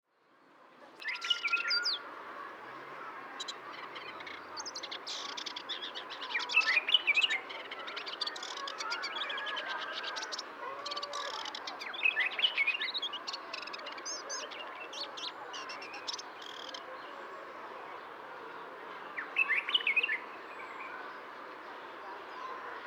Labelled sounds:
Sykes's Warbler (Iduna rama)
- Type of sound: song
- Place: Shiraz, Fars Province, Iran
- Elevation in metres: 1500
- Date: 2017-04-06 16:51